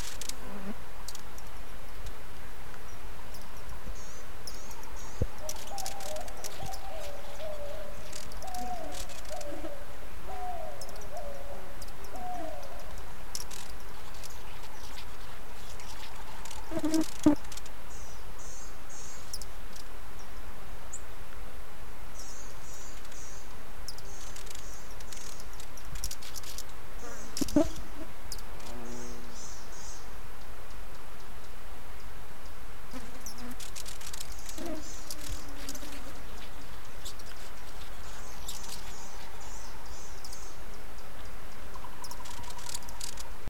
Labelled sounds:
Xantus's Hummingbird (Basilinna xantusii)